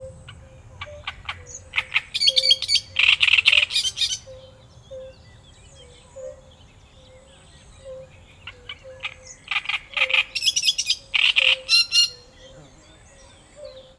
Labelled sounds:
Great Reed Warbler (Acrocephalus arundinaceus)
- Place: Ipolytarnóc, Salgótarján District, Nógrád County, Hungary
- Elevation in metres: 200
- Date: 2020-06-22 16:00